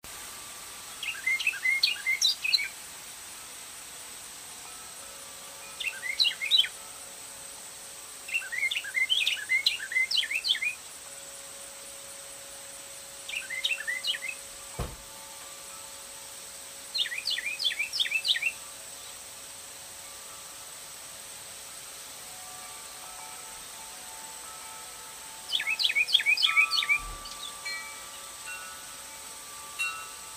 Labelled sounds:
Carolina Wren (Thryothorus ludovicianus)
- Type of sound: song
- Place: Tama (near Burlington), Des Moines, Iowa, United States
- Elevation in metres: 220
- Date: 2016-08-13 12:00